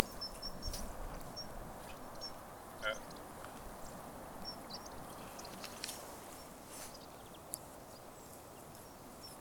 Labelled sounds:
Yellowhammer (Emberiza citrinella)
- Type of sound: call, flight call
- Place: Schiermonnikoog, Schiermonnikoog, Friesland, Netherlands
- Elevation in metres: 0
- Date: 2023-10-21 08:27